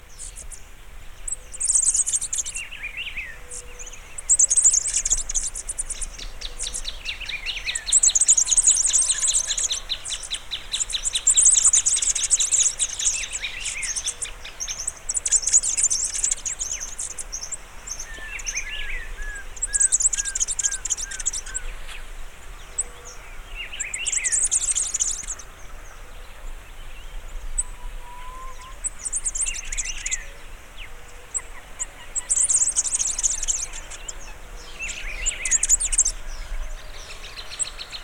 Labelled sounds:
White-eared Conebill (Conirostrum leucogenys)
- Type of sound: song
- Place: Canoabo area, Carabobo, Venezuela
- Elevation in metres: 200
- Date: 1995-06-04 17:00
- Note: ID certainty 100%. (Archiv. tape 18 side B track 28 seq. A)